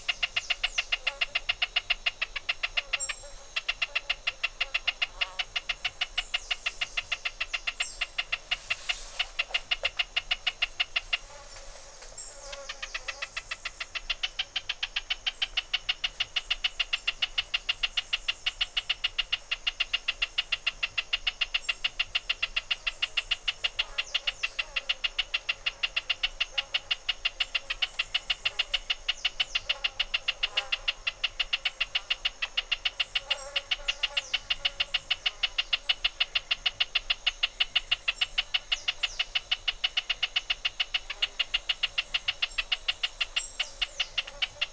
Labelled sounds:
Pinto's Spinetail (Synallaxis infuscata)
- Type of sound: song